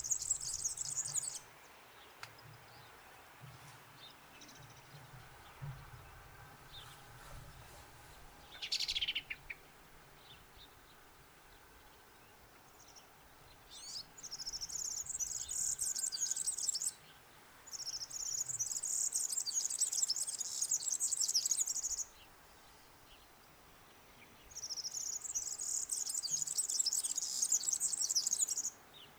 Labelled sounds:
European Serin (Serinus serinus)
- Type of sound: song